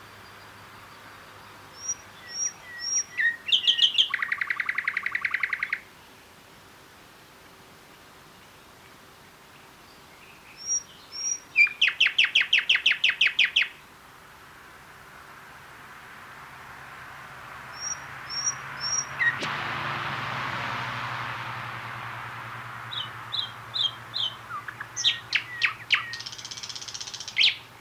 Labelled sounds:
Thrush Nightingale (Luscinia luscinia)
- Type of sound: song